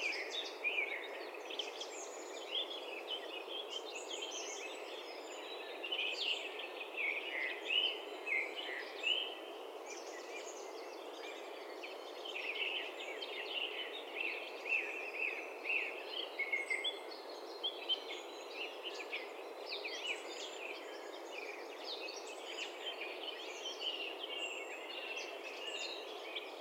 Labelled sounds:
Song Thrush (Turdus philomelos)
- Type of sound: song